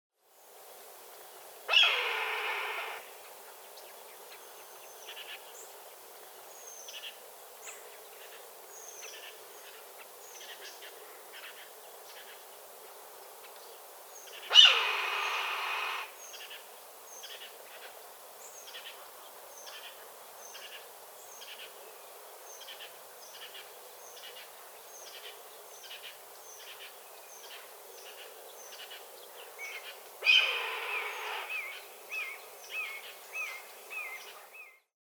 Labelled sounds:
Red-tailed Hawk (Buteo jamaicensis)
- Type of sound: call
- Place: Hollenbeck Canyon Trail, Jamul, San Diego County, California, United States
- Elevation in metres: 240
- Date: 2012-12-07 07:39